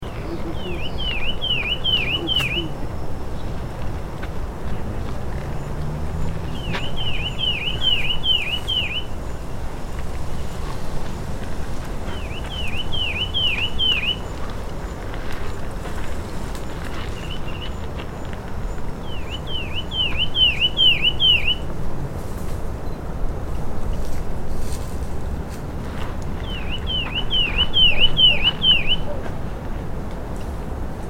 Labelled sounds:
Lemon-chested Greenlet (Hylophilus thoracicus)
- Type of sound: song
- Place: Cabo Frio, RJ, Brazil
- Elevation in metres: 10
- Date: 2014-09-01 10:33
- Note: Natural song delivered from restinga adjacent to trail. Signal amplified a few dB